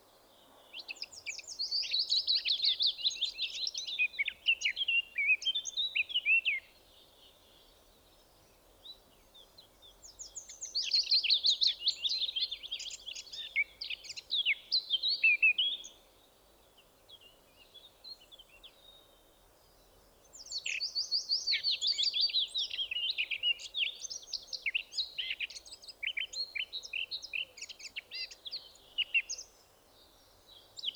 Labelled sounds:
Eurasian Blackcap (Sylvia atricapilla)
- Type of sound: song